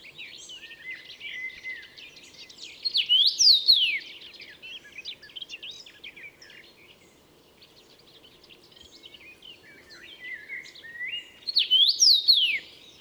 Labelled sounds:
Common Rosefinch (Carpodacus erythrinus)
- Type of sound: song